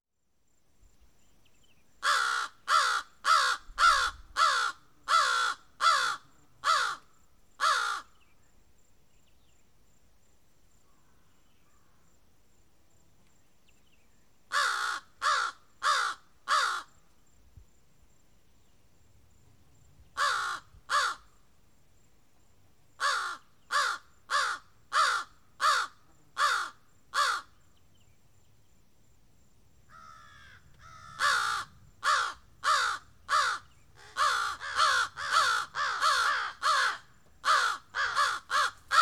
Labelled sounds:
American Crow (Corvus brachyrhynchos)
- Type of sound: song
- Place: Flamingo, Everglades National Park, Florida, United States
- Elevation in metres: 0
- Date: 2016-04-27 16:05
- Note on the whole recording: Five individuals flying around several large oaks and singing